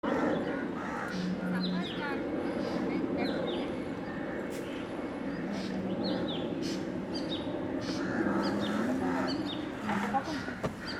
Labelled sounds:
Black Drongo (Dicrurus macrocercus)
- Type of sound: song
- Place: Navi Mumbai, Raigad, Maharashtra, India
- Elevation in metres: 0
- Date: 2018-11-25 10:30